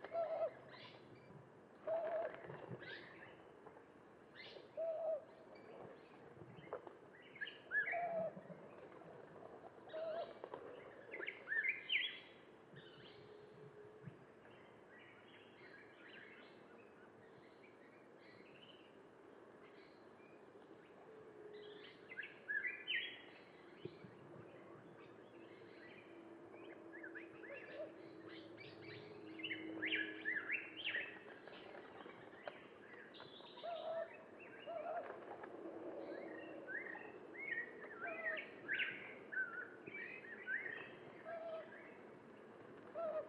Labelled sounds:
White-winged Dove (Zenaida asiatica)
- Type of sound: interaction wheeze